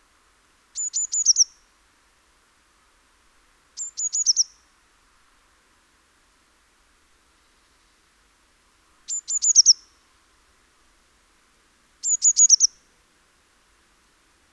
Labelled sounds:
Eurasian Blue Tit (Cyanistes caeruleus)
- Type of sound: song